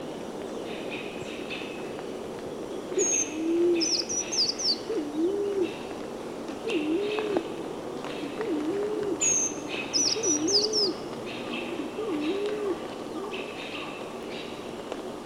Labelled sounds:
Band-tailed Pigeon (Patagioenas fasciata)